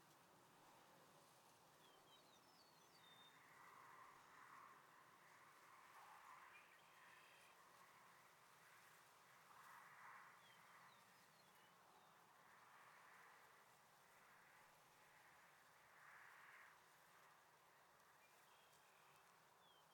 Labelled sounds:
Western Meadowlark (Sturnella neglecta)
- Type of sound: song